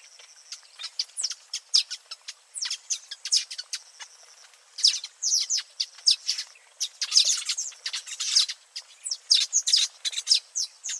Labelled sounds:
Black-headed Weaver (Ploceus melanocephalus)